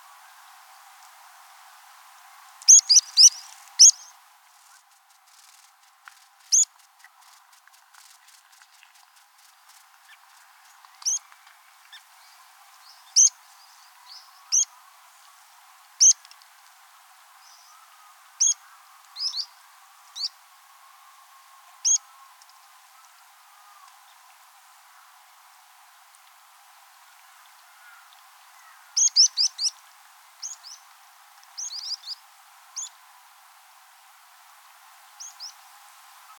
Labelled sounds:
European Rock Pipit (Anthus petrosus)
- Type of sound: flight call